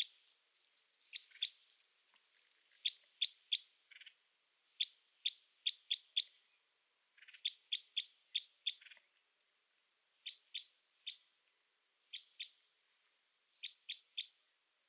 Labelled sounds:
Red Crossbill (Loxia curvirostra)
- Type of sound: call